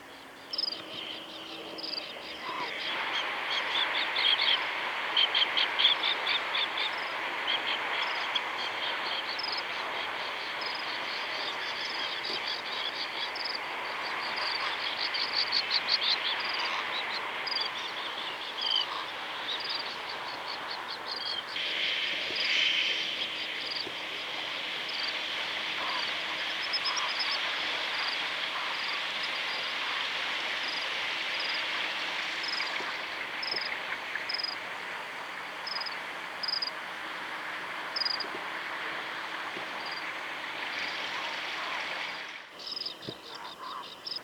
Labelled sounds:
Temminck's Stint (Calidris temminckii)
- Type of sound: flight call